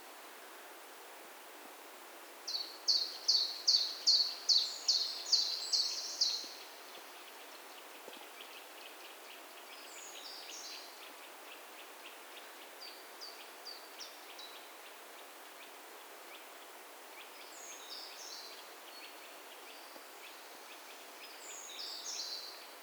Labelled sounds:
Eurasian Wren (Troglodytes troglodytes)
- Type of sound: song